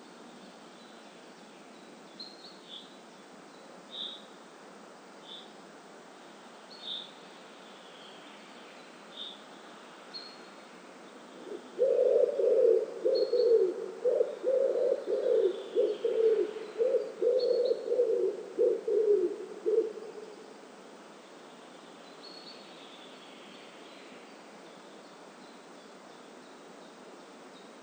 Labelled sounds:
Common Wood Pigeon (Columba palumbus)
- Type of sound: song